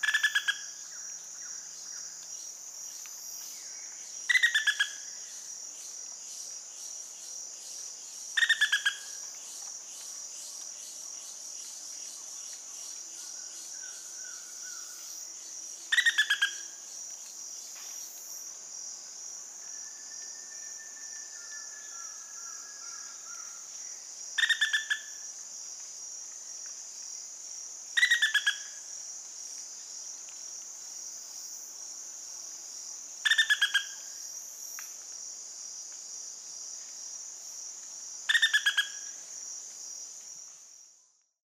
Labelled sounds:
Flammulated Bamboo Tyrant (Hemitriccus flammulatus)
- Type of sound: song